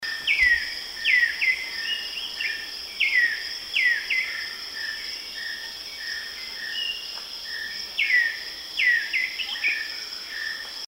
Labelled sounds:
African Emerald Cuckoo (Chrysococcyx cupreus)
- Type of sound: song
- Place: Mount Kupe, Max's Trail, Nyasoso, Cameroon
- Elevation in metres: 1300
- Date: 2012-03-31
- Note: Singing from a vine tangle in open forest, juvenile seen here too